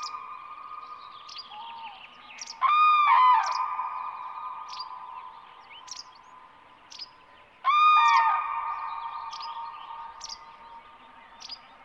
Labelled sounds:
Common Crane (Grus grus)
- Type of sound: call